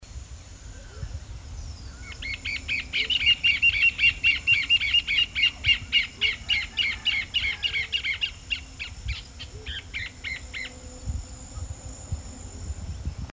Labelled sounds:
Pacific Hornero (Furnarius cinnamomeus)
- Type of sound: duet
- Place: Manabí: La Segua marsh (Chone lakes), Ecuador
- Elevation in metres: 18
- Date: 2015-03-25 06:30
- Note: Near houses